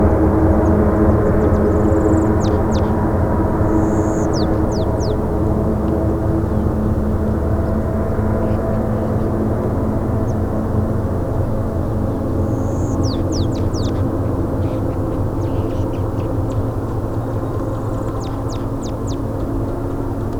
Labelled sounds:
Ash-breasted Sierra Finch (Geospizopsis plebejus)
- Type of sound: song
- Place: 105 km W Patacamaya, Oruro, BO, Bolivia
- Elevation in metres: 4100
- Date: 2005-12-07 06:21
- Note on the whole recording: track T559. Habitat: Altiplano; rocky dry gullies. Weather: Clear. Perch height: 1m. Distance to observer: 15m. Id-ed by: Sight. Sex of main vocalizer: M. Number vocalizing: 1